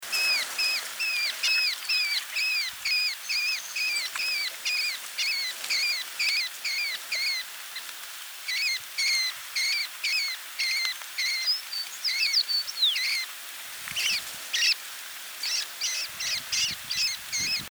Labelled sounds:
Least Sandpiper (Calidris minutilla)
- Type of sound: call
- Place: Denali Highway MP17-71 (nr Maclaran River), Matanuska-Susitna, Alaska, United States
- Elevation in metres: 950
- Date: 2015-06-09 09:40
- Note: This bird was doing a broken wing display, so presumably near a nest (not seen). Same bird as XC356216